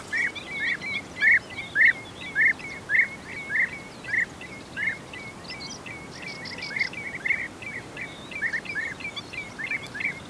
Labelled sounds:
European Bee-eater (Merops apiaster)
- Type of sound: flight call
- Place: Salinas Forte do Rato, Tavira, Faro District, Portugal
- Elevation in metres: 0
- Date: 2022-05-08 07:39